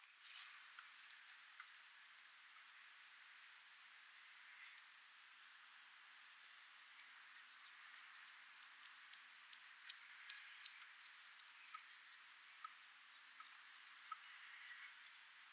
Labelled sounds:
Red Avadavat (Amandava amandava)
- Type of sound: call
- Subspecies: punicea
- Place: That Luang lake & fields, Vientiane Prefecture, Laos
- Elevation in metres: 160
- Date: 2020-08-27 08:15
- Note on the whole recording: Pair. Initially thought to be flavidiventris in this area, but males have dark bellies